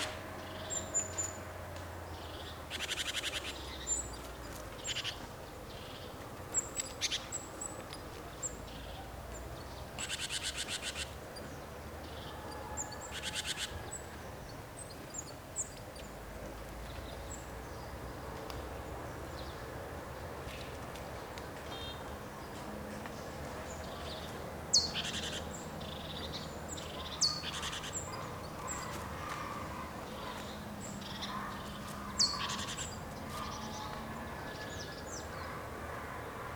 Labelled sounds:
Great Tit (Parus major)
- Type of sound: alarm call